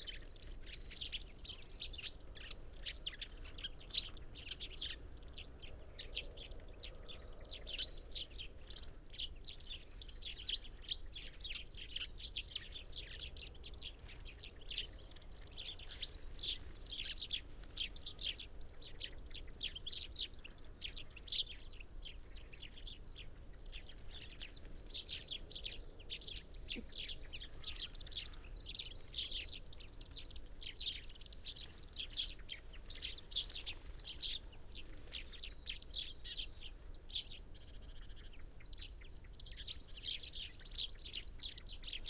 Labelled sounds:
Eurasian Tree Sparrow (Passer montanus)
- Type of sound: call